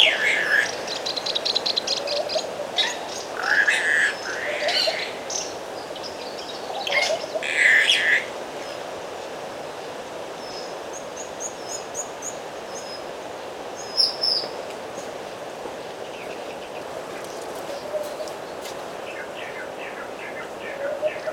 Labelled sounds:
Retz's Helmetshrike (Prionops retzii)
- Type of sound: song